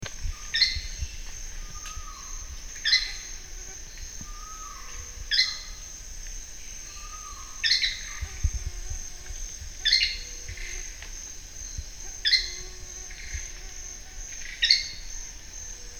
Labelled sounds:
White-bellied Tody-Tyrant (Hemitriccus griseipectus)
- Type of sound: song
- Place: Tambopata, Madre de Dios, Peru
- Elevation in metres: 320
- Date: 2014-11-28 17:00